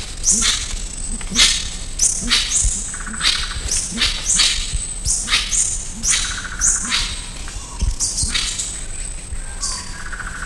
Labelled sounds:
Grey-winged Trumpeter (Psophia crepitans)
- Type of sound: call